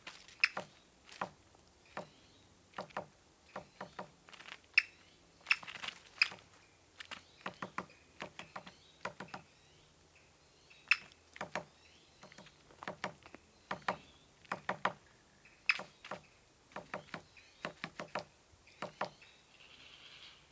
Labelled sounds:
Black-backed Woodpecker (Picoides arcticus)